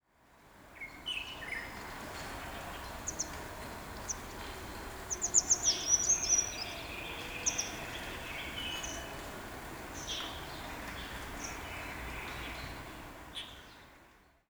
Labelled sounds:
Grey Wagtail (Motacilla cinerea)
- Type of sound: call, flight call, subsong
- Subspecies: cinerea
- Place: Tianlin Community, Shanghai, China
- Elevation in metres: 10
- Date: 2022-11-23 07:12
- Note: unattended recording, urban habitat same individual as in XC762451 recorded synchronously from different recorder position